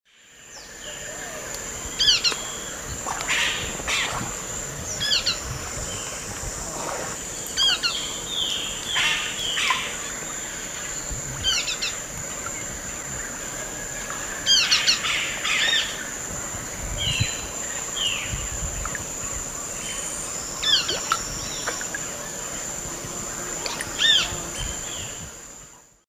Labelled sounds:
Amazonian Streaked Antwren (Myrmotherula multostriata)
- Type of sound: call
- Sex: male
- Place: Orellana: 'Yuturi Lodge', s-bank Río Napo, Ecuador
- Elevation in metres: 220